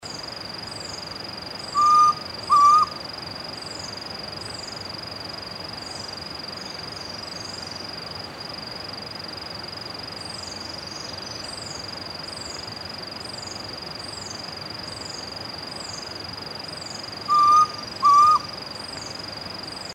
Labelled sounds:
White-throated Antpitta (Grallaria albigula)
- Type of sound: song
- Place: Jujuy: PN Calilegua, Argentina
- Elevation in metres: 1500
- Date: 2000-01-25 15:20
- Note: Tape ref. (A 540-548)